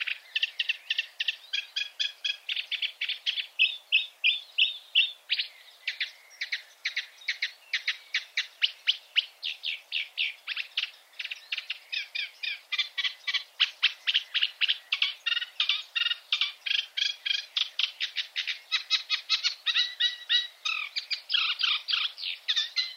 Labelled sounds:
Eurasian Reed Warbler (Acrocephalus scirpaceus)
- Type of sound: song